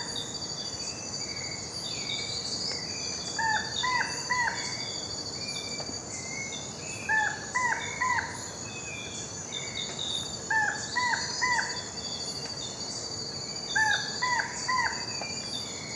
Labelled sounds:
Lined Forest Falcon (Micrastur gilvicollis)
- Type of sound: song